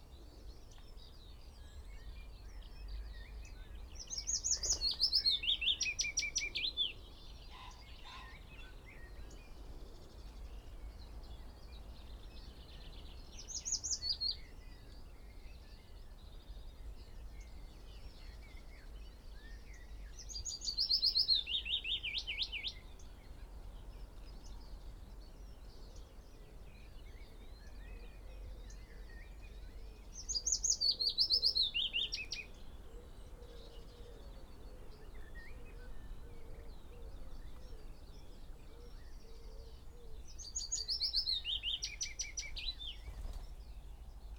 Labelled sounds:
Willow Warbler (Phylloscopus trochilus)
- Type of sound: song